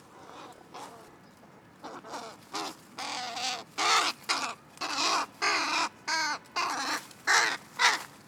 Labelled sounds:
Carrion Crow (Corvus corone)
- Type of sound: alarm call
- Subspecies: corone
- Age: juvenile
- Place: Jardin des Plantes, Paris, Paris, Île-de-France, France
- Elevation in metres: 40
- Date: 2019-12-18 13:00
- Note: Ringed crow G244 (1cy) whining amongst other youngsters at a foraging site, then being attacked by fellow youngster G167. Distance: >2m Equipment: Tascam DR-100mkIII + Sennheiser ME66/K6 + Rycote Super Softie Edits: none